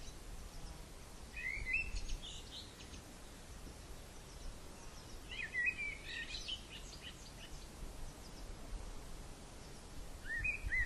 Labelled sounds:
Common Blackbird (Turdus merula)
- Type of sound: song